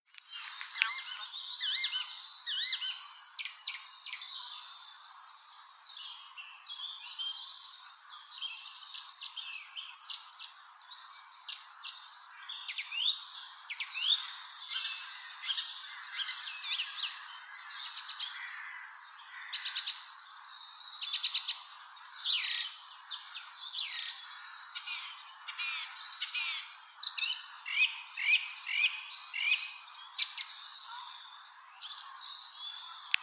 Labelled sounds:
Song Thrush (Turdus philomelos)
- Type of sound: song
- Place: Grabiszynski Park (near Wrocław), Wrocław, Województwo dolnośląskie, Poland
- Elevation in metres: 130
- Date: 2019-03-30 18:30